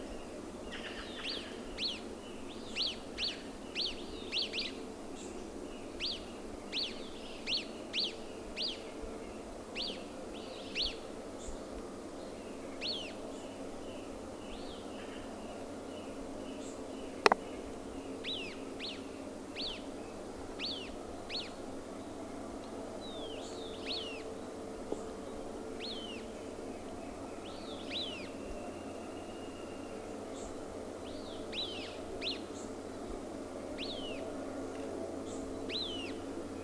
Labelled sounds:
Long-tailed Tyrant (Colonia colonus)